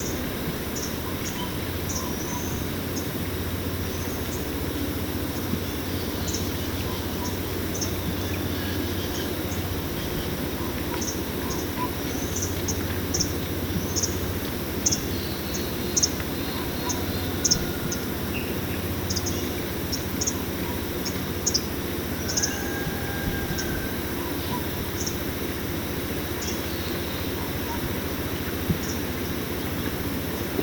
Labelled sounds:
Arctic Warbler (Phylloscopus borealis)
- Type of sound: call
- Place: 159A 22.5K Taiwan, Chiayi County, Taiwan Province, Taiwan
- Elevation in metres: 700
- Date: 2019-10-29 11:20
- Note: Two-notes call. Supposed to be Arctic Warbler, just be conservative. Sound Device Mixpre 3+ Telinga PRO-8 with Stereo MK2 microphone and 22" parabola